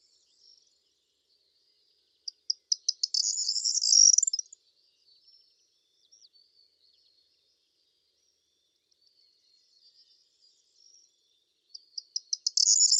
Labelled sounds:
Corn Bunting (Emberiza calandra)
- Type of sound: song